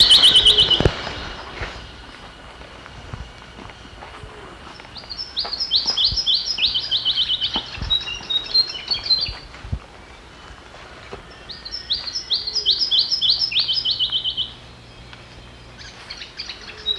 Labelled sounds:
Smoky Robin (Peneothello cryptoleuca)
- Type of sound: song
- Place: Japan Camp, Arfak Mts., Vogelkop, Papua, Indonesia
- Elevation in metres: 1600